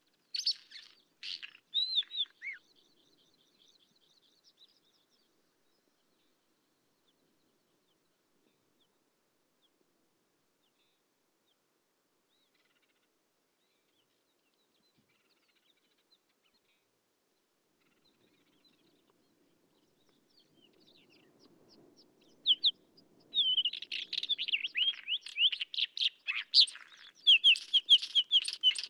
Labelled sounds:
Isabelline Wheatear (Oenanthe isabellina)